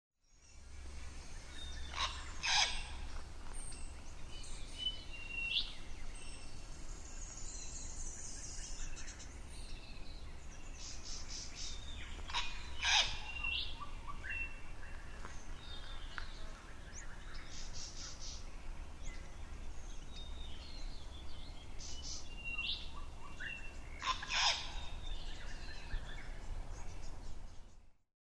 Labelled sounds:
Yellow Wattlebird (Anthochaera paradoxa)
- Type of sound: call
- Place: Cloudy Bay road, Bruny, Tasmania, Australia
- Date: 2023-11-01 08:00